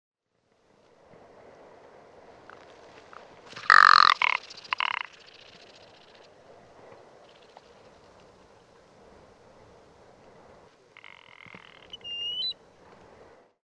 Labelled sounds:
Rock Ptarmigan (Lagopus muta)
- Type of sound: call
- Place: Coffee Dome, Kougarok Road, Nome Census Area, Alaska, United States
- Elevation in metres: 170
- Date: 2016-05-31 13:00
- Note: Call when flushed and distant calls when landing